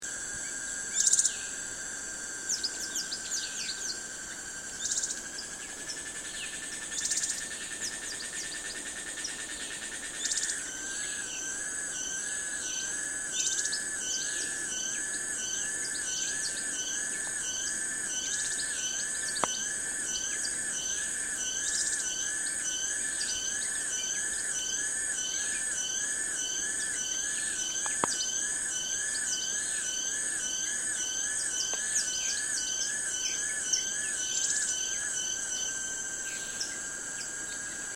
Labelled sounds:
Sulphur-billed Nuthatch (Sitta oenochlamys)
- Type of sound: song
- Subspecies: oenochlamys
- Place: Negros; Mt. Canlaon, Philippines
- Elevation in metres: 800
- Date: 2010-05-02
- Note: Previously published on AVoCet as AV10736. Certainty: 100%. ID determined by: not specifically indicated; recordist normally sees birds recorded and indicates if any question. GPS: estimate from Google Earth. could be calls